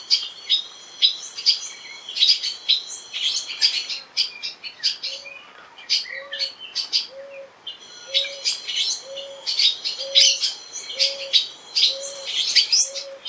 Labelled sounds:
Silver-beaked Tanager (Ramphocelus carbo)
- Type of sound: song